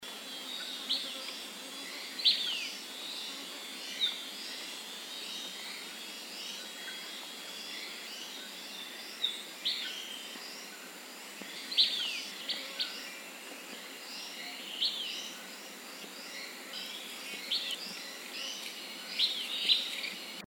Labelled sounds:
Blackish Pewee (Contopus nigrescens)
- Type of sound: song
- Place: Garimpinho, Araguaína, TO, Brazil
- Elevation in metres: 190
- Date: 2013-01-30 06:30